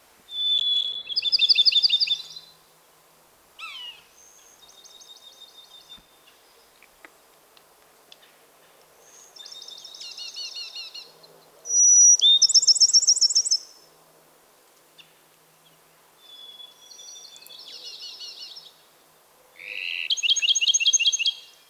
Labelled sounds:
Bachman's Sparrow (Peucaea aestivalis)
- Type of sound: song
- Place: Three Lakes WMA, Osceola County, Florida, United States
- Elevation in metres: 30
- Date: 2017-03-06 08:00
- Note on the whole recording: In an open pine forest. Bird was perched low. A second bird can be heard (faintly in the background) responding to this bird